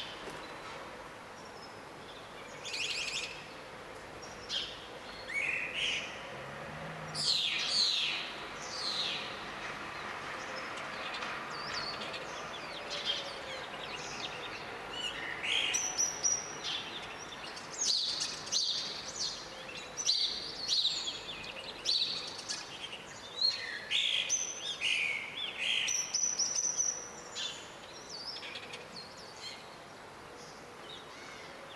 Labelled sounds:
Spotless Starling (Sturnus unicolor)